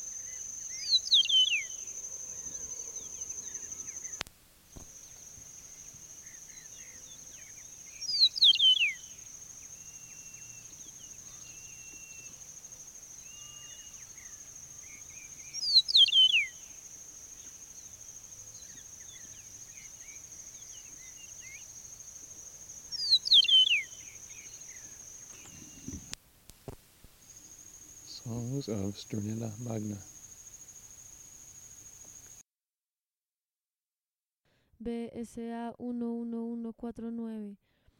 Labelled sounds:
Eastern Meadowlark (Sturnella magna)
- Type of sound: song